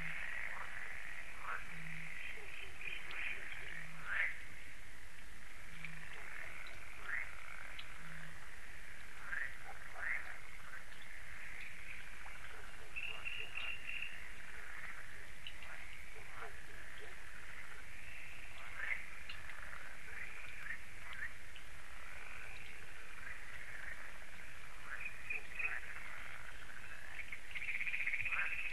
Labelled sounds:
Eurasian Bittern (Botaurus stellaris)
- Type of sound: song